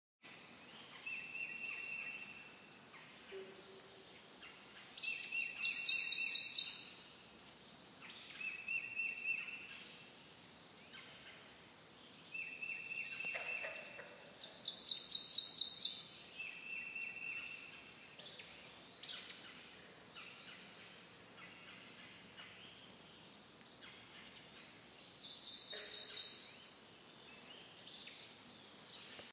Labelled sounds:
Prothonotary Warbler (Protonotaria citrea)
- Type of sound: song
- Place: Duck Creek Township (near Puxico), Stoddard County, Missouri, United States
- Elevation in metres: 100
- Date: 2015-05-28 08:30